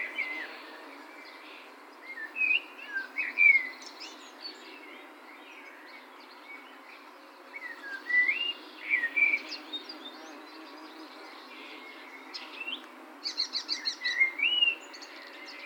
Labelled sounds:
Common Blackbird (Turdus merula)